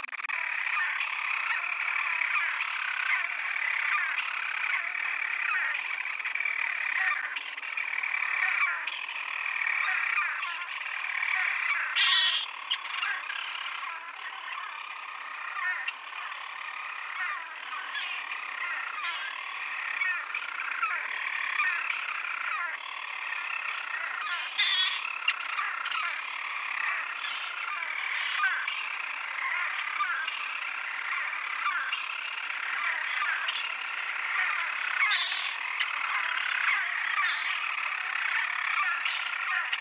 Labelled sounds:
European Storm Petrel (Hydrobates pelagicus)
- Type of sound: song